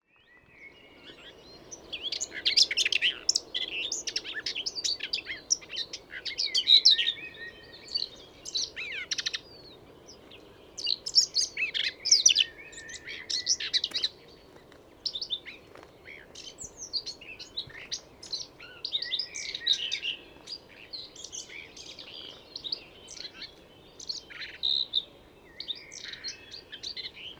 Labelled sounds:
Common Whitethroat (Curruca communis)
- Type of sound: song
- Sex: male
- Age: adult
- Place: Sandemar, Sweden
- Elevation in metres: 10
- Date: 2023-05-18 06:30